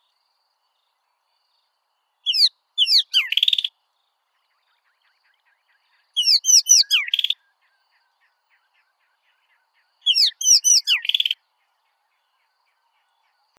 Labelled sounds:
Rattling Cisticola (Cisticola chiniana)
- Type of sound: song